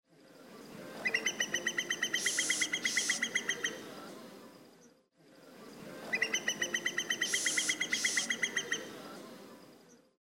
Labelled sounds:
Hudsonian Whimbrel (Numenius hudsonicus)
- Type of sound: song
- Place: Casitas, Jambelí, El Oro, Ecuador
- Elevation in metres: 0
- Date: 2015-11-05 09:00